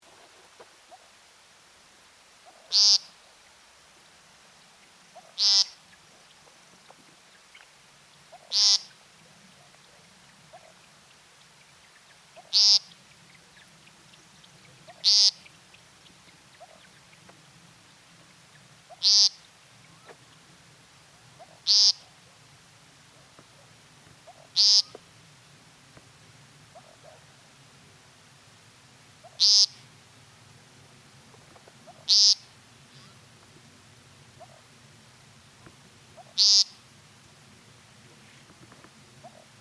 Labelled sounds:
American Woodcock (Scolopax minor)
- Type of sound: call
- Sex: male
- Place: Tama (near Burlington), Des Moines, Iowa, United States
- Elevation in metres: 220
- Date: 2018-04-04 20:00
- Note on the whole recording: From middle of tall grass prairie with numerous open spaces, about 30ft away and occasionally displaying with other nearby birds. A low 'whup' call is audible just before the typical 'peent' call